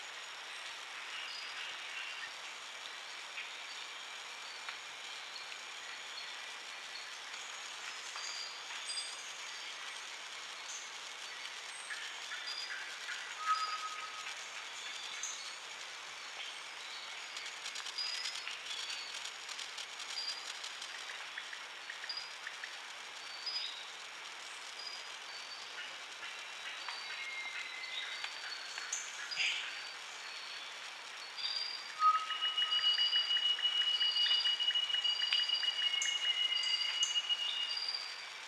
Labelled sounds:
Solitary Tinamou (Tinamus solitarius)
- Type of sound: song